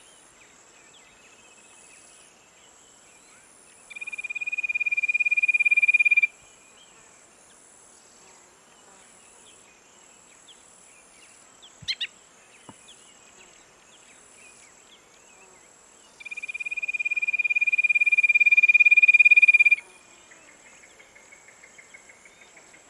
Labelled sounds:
Trilling Cisticola (Cisticola woosnami)